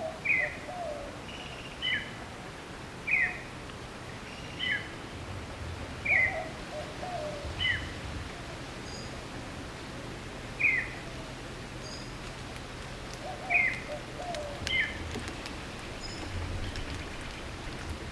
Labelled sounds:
Red-legged Thrush (Turdus plumbeus)
- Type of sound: song